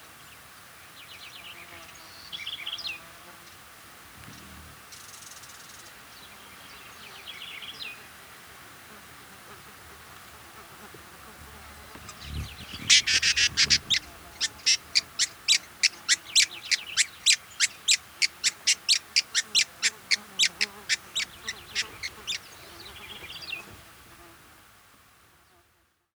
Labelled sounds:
Hooded Visorbearer (Augastes lumachella)